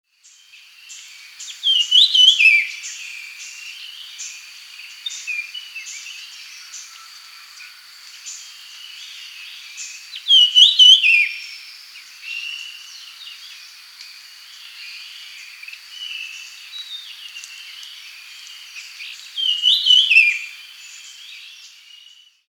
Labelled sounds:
Brown-cheeked Fulvetta (Alcippe poioicephala)
- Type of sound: song
- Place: Periyar National Park, Kerala, India
- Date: 2002-12-02